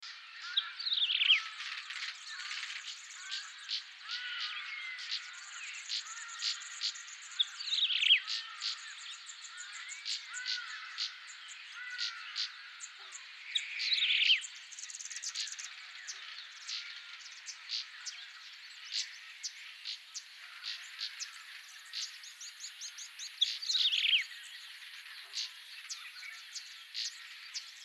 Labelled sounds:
Levaillant's Cisticola (Cisticola tinniens)
- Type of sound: song
- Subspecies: tinniens
- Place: Marshes near Amahlathi Local Municipality (near Stutterheim), Amatole, Eastern Cape, South Africa
- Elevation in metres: 900
- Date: 2019-11-14 05:25